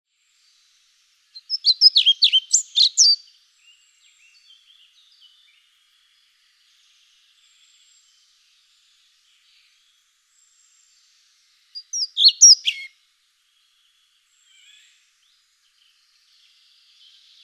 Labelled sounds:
European Pied Flycatcher (Ficedula hypoleuca)
- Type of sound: song
- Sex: male
- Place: Masovian Voivodeship, Poland
- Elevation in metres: 110
- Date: 2019-05-21 18:00